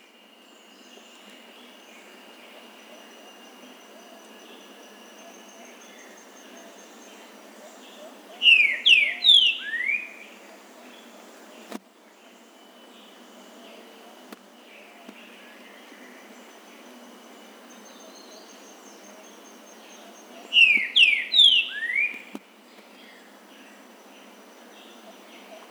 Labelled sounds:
Green-winged Saltator (Saltator similis)
- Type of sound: song